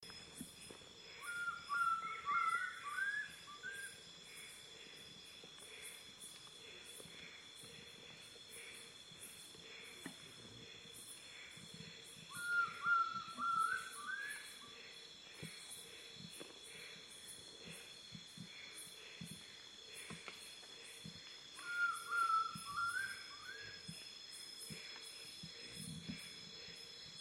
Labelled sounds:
Oriental Bay Owl (Phodilus badius)
- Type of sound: song
- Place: Kaeng Krachan National Park, Ban Krang, KM 15-18, Phetchaburi, Thailand
- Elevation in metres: 320
- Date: 2015-01-31 05:00